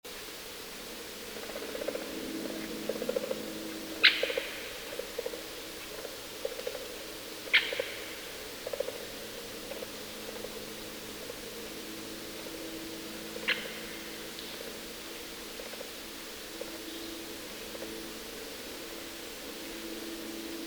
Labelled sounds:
Eurasian Three-toed Woodpecker (Picoides tridactylus)
- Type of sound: flight call
- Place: Ekedalsåsen, Sweden
- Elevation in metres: 70
- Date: 2024-01-14 13:34